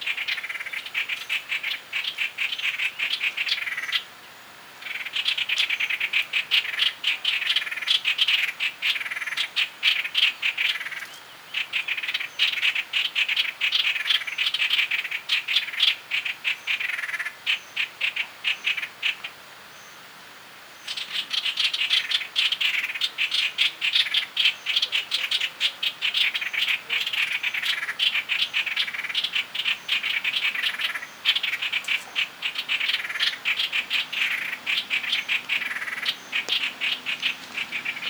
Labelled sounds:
Terrestrial Brownbul (Phyllastrephus terrestris)